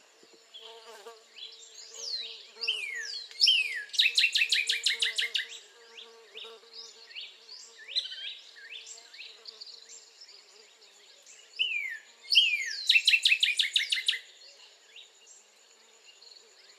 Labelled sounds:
Northern Cardinal (Cardinalis cardinalis)
- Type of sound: song